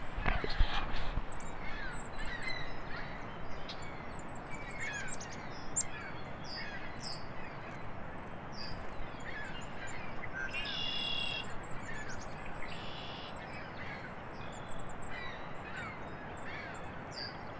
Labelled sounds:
Golden-crowned Kinglet (Regulus satrapa)
- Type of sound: call, song
- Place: Ottawa, Ottawa Division, Ontario, Canada
- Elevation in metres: 60
- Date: 2020-04-10 08:00